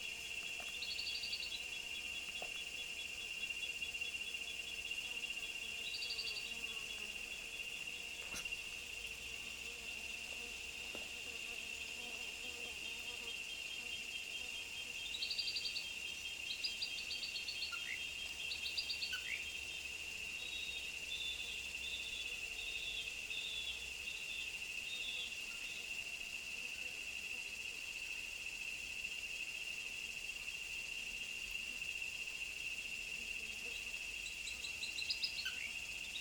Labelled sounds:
Blue-crowned Manakin (Lepidothrix coronata)
- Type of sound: song
- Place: Los Cusingos, Alexander Skutch Farm, Costa Rica
- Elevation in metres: 700
- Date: 2019-03-08 07:30